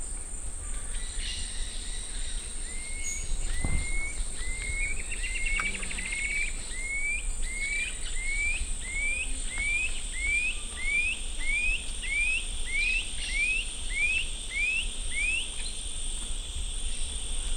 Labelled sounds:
Grey Antwren (Myrmotherula menetriesii)
- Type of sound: song